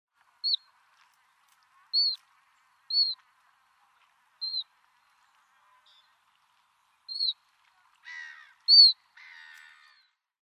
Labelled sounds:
Black-headed Gull (Chroicocephalus ridibundus)
- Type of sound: begging call, flight call
- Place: Powiat bełchatowski, województwo łódzkie, Poland
- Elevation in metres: 200
- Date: 2020-08-20 06:00